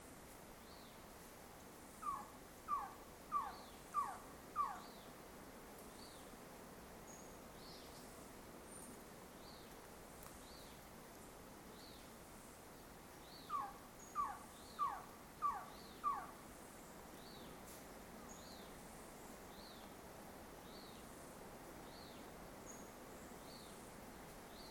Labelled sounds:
Mountain Trogon (Trogon mexicanus)
- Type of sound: song
- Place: Nevado de Colima, Jalisco, Mexico
- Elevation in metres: 2045
- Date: 2010-05-29 8:03